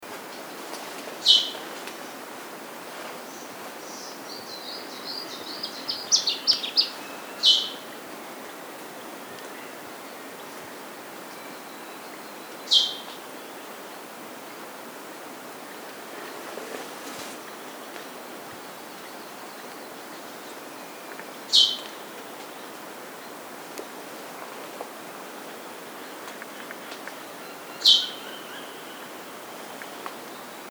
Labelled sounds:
Lesser Melampitta (Melampitta lugubris)
- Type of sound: call
- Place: Papua Barat, nr top of Baliem Valley, Lake Habbema trek, Indonesia
- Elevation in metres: 3300
- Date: 2013-07-22 08:07
- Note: Different individual to XC167177, XC167179